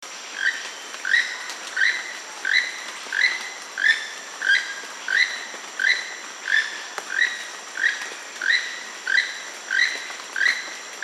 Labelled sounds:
Keel-billed Toucan (Ramphastos sulfuratus)
- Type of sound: song
- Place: La Selva, Sarapiqui, Heredia, Costa Rica
- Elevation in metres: 70
- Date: 1997-11-29 08:30